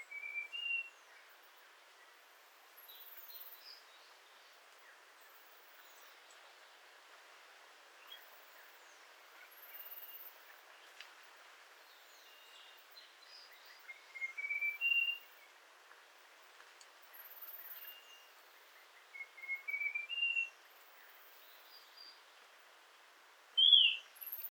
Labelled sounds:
Ochre-fronted Antpitta (Grallaricula ochraceifrons)
- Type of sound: song